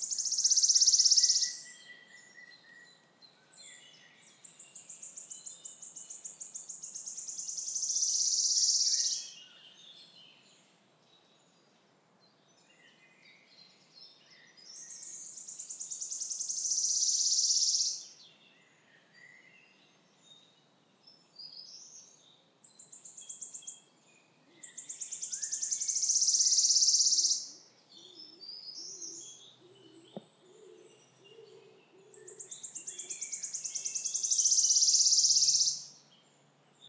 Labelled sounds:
Wood Warbler (Phylloscopus sibilatrix)
- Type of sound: song